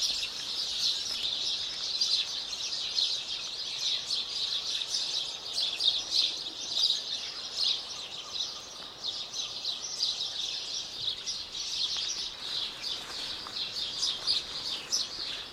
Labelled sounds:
House Sparrow (Passer domesticus)